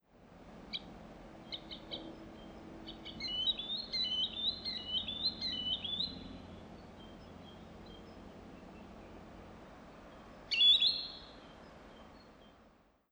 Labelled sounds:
Green Sandpiper (Tringa ochropus)
- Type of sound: flight call, song
- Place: Skärjavan, Rönnholm, Nordmaling Municipality, Västerbottens län, Sweden
- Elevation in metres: 10
- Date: 2021-04-24 22:00